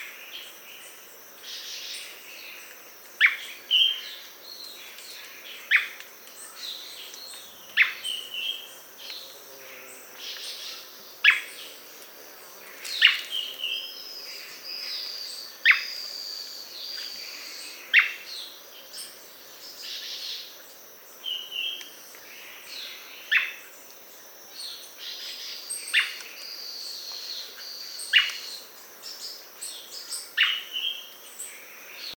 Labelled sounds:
Blue Manakin (Chiroxiphia caudata)
- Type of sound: call